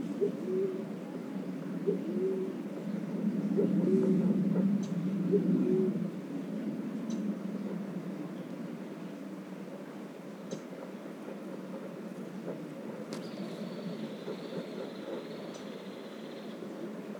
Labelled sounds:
Band-tailed Pigeon (Patagioenas fasciata)
- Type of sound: song